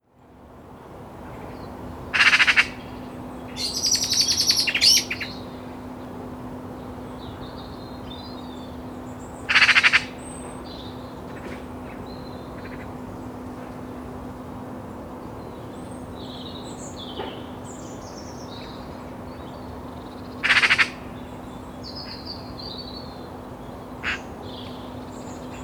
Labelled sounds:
Eurasian Magpie (Pica pica)
- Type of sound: call
- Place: Miners' Welfare Park, Bedworth, Warwickshire, England, United Kingdom
- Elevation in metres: 90
- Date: 2021-03-15 16:33